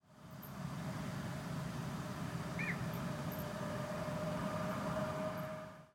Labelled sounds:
Little Bittern (Ixobrychus minutus)
- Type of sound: nocturnal flight call
- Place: Les Angles, Gard, Occitanie, France
- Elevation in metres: 150
- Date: 2022-08-29 03:00